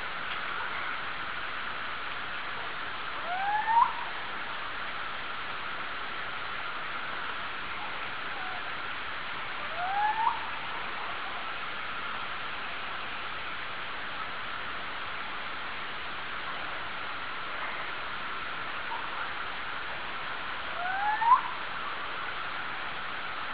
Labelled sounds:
Little Owl (Athene noctua)